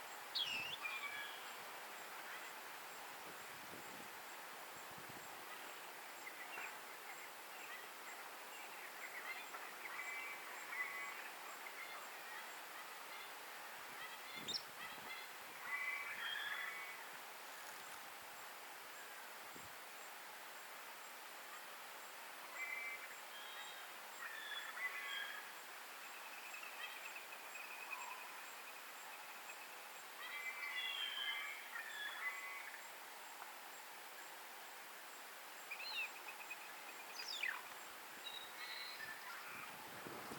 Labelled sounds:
Mocking Cliff Chat (Thamnolaea cinnamomeiventris)